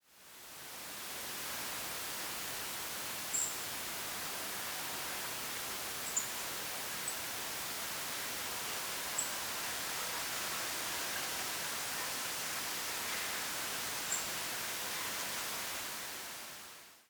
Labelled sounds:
Song Thrush (Turdus philomelos)
- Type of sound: nocturnal flight call
- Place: Urbanização Mato Santo Espírito, Tavira, Faro, Portugal
- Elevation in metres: 30
- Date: 2021-10-22 03:36